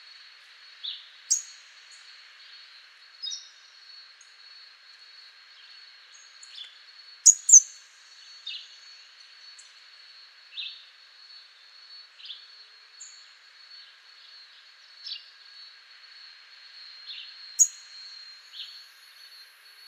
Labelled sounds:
Chestnut-capped Warbler (Basileuterus delattrii)
- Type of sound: call, song
- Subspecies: delattrii
- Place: Paval, Chiapas, Mexico
- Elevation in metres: 400
- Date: 2015-03-29 10:12
- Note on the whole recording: one song at the start and then a series of calls (one- and two-note) after 0:32; Individual No 1 recorded today below Paval at 400m; my choice of subspecies to reflect the apparent vocal affinities of this population with southern forms, an issue well known to many